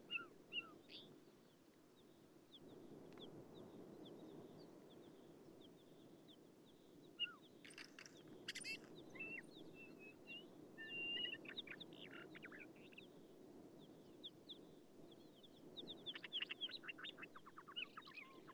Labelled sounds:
Isabelline Wheatear (Oenanthe isabellina)